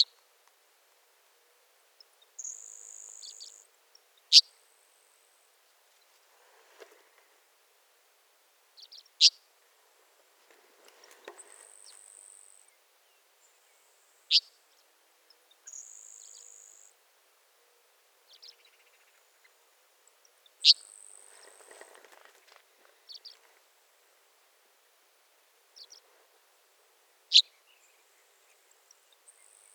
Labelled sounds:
Eastern Meadowlark (Sturnella magna)
- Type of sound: call